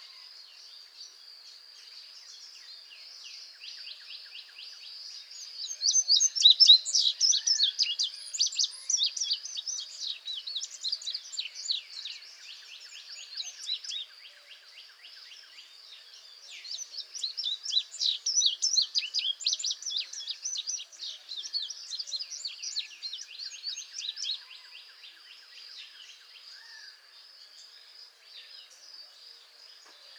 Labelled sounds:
Varied Bunting (Passerina versicolor)